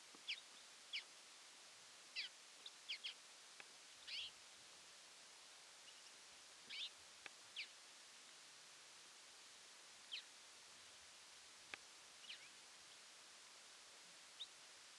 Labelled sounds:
Twite (Linaria flavirostris)